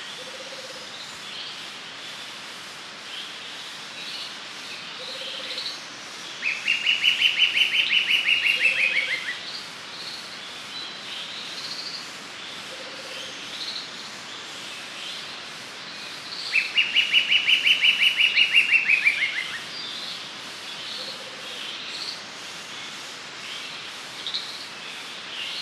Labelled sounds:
Planalto Woodcreeper (Dendrocolaptes platyrostris)
- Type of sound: song